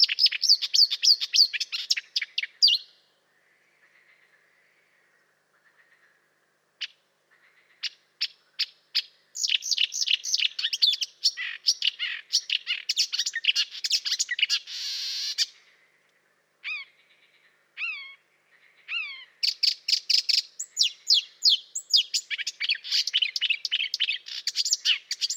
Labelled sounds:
Marsh Warbler (Acrocephalus palustris)
- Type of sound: song